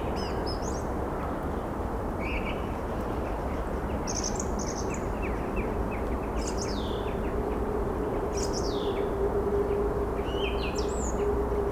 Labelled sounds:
Song Thrush (Turdus philomelos)